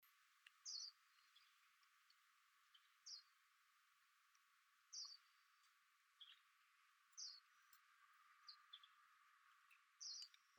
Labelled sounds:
Swinhoe's White-eye (Zosterops simplex)
- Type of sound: call
- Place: University of Chinese Academy of Science, Yanqi Lake Campus, Beijing, China
- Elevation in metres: 90
- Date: 2022-05-25 14:55